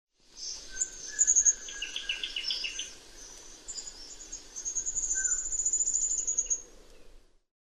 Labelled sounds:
Appert's Tetraka (Xanthomixis apperti)
- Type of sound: song
- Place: Zombitse-Vohibasia National Park, Toliara, Madagascar
- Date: 2012-10-19 06:00